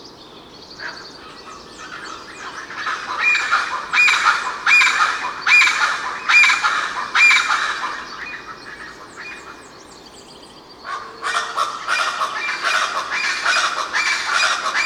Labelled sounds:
Scaled Chachalaca (Ortalis squamata)
- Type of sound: song